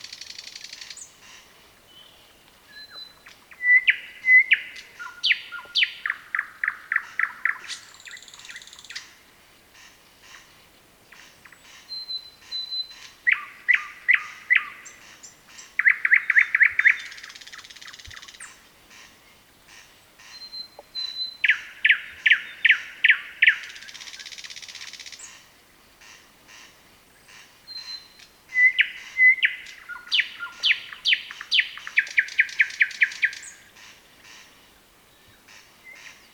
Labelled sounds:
Thrush Nightingale (Luscinia luscinia)
- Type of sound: song